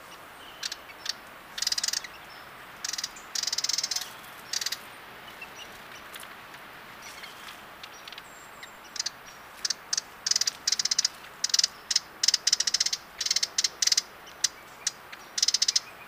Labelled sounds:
Wrentit (Chamaea fasciata)
- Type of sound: call